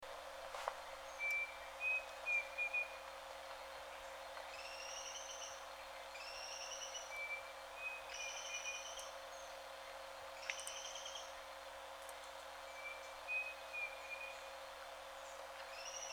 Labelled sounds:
Pavonine Cuckoo (Dromococcyx pavoninus)
- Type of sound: song
- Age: adult
- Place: Sao Jose dos Campos, state of Sao Paulo, Brazil
- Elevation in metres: 700
- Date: 2020-05-26 07:00